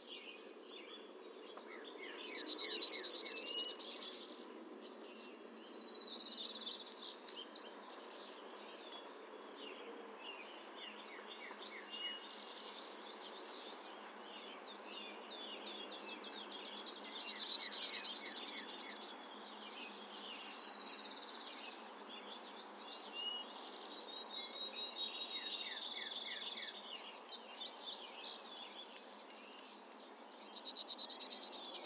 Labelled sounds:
Prairie Warbler (Setophaga discolor)
- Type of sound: song